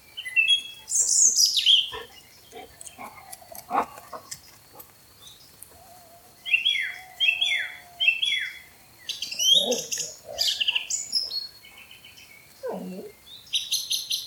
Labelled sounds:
Song Thrush (Turdus philomelos)
- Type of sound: song